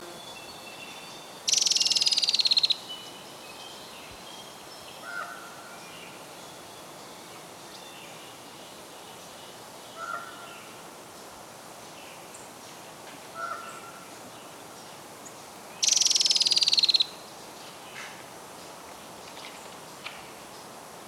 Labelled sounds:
White-striped Woodcreeper (Lepidocolaptes leucogaster)
- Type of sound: song
- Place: Floripondio road, Volcan de Nieve, Jalisco, Mexico
- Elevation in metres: 2400
- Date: 2002-03-24 17:15
- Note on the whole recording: ID certainty 100%. (Archiv. tape 141 side A track 5 seq. C)